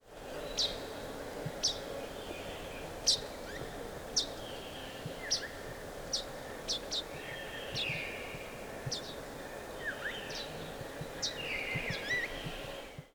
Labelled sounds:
Sinai Rosefinch (Carpodacus synoicus)
- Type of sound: flight call
- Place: Wadi Salvadora, Israel
- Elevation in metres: -140
- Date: 2016-03-05 07:30